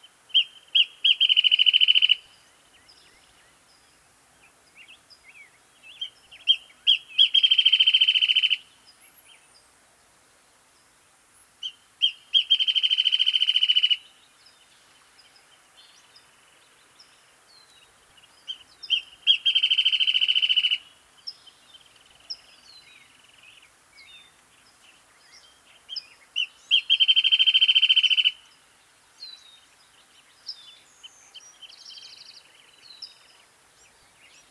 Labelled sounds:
Wrentit (Chamaea fasciata)
- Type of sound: song